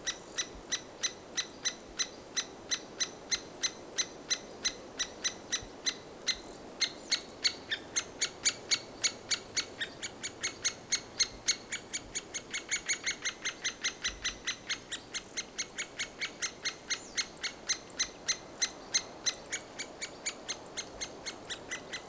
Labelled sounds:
Great Spotted Woodpecker (Dendrocopos major)
- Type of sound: begging call